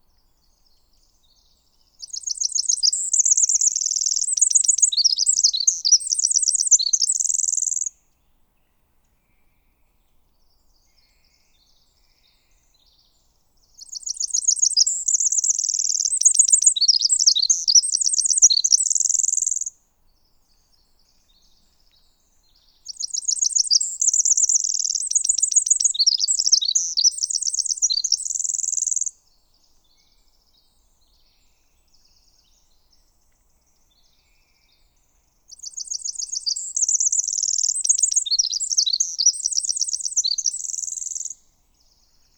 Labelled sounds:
Pacific Wren (Troglodytes pacificus)
- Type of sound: song